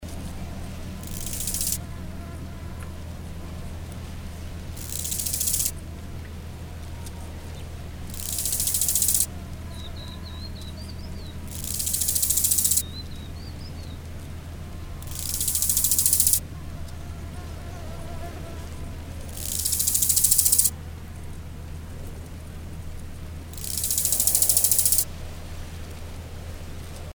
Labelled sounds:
Aegean Match Grasshopper (Ochrilidia pruinosa)
- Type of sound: song
- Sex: male
- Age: adult
- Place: Rhodes (near Charaki), Southern Aegean, Decentralized Administration of the Aegean, Greece
- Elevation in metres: 10
- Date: 2007-06-03 11:30
- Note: field recording, animal collected